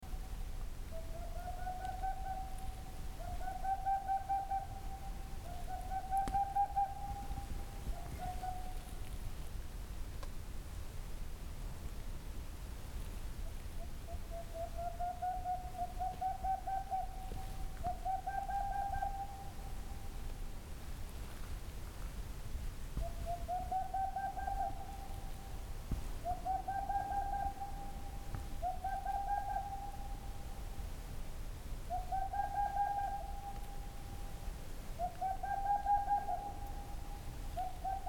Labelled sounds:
Boreal Owl (Aegolius funereus)
- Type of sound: song
- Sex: male
- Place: Zahrádka, Plzeň-North District, Plzeň Region, Czech Republic
- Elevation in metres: 550
- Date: 2015-03-06 23:30